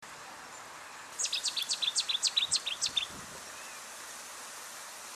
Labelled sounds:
Cetti's Warbler (Cettia cetti)
- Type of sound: song
- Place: Sítio de Cabanas, São Vicente, Braga, Braga, Portugal
- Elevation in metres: 150
- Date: 2018-04-14 13:20